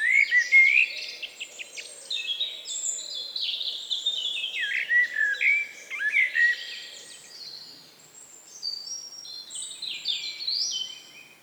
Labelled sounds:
Common Blackbird (Turdus merula)
- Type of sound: song